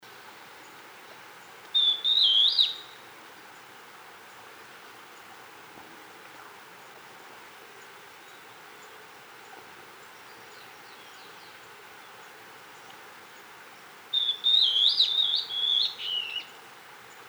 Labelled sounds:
Stripe-backed Antbird (Myrmorchilus strigilatus)
- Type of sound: song
- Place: Palmeiras, Chapada Diamantina, Bahia., Brazil
- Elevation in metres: 750
- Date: 1999-05-04 07:25